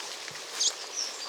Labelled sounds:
Yellow-browed Warbler (Phylloscopus inornatus)
- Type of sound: aberrant, call, aberrant call reminding pallas's
- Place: Audinghen, Pas-de-Calais, Hauts-de-France, France
- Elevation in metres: 60
- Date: 2020-10-03 07:30